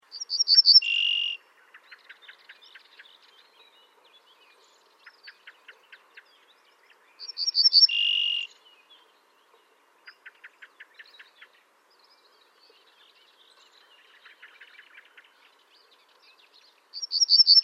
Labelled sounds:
Ortolan Bunting (Emberiza hortulana)
- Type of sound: song
- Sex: male
- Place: L'Anoia (near Rubió), Barcelona, Catalonia, Spain
- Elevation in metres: 750
- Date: 2014-06-10 08:32